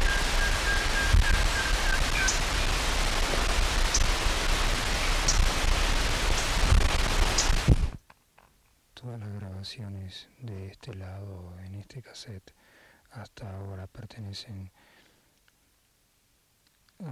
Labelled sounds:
Andean Pygmy Owl (Glaucidium jardinii)